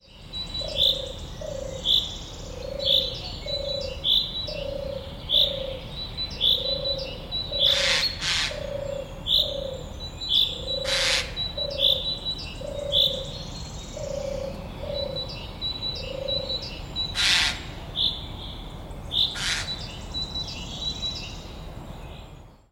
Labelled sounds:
European Turtle Dove (Streptopelia turtur)
- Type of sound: song
- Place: Berlin, Berlin, Germany
- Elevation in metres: 70
- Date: 2014-06-10 00:00